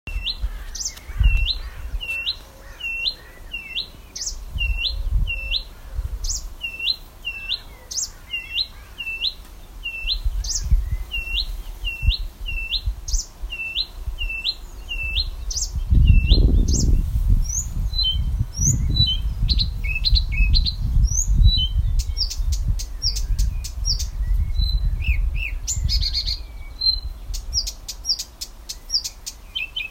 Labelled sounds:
Blyth's Reed Warbler (Acrocephalus dumetorum)
- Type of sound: song
- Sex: male
- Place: Far Ings NR, Lincolnshire, England, United Kingdom
- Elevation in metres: 0
- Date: 2020-06-19 10:30